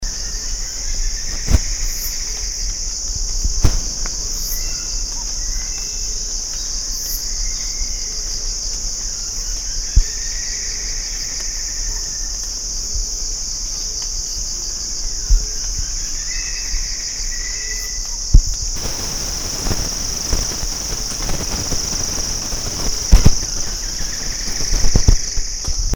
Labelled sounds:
Common Paradise Kingfisher (Tanysiptera galatea)
- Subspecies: doris
- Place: Morotai Island, Morotai Island Regency, North Maluku, Indonesia
- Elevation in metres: 400
- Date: 2016-09-01 08:00